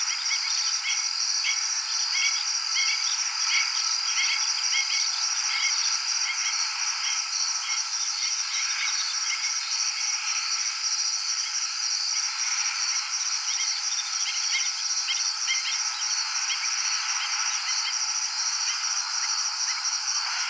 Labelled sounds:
Black-necked Stilt (Himantopus mexicanus)
- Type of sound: nocturnal flight call
- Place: Privanzas Los Mochis Ahome, Sinaloa, Mexico
- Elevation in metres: 10
- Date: 2019-08-11 06:30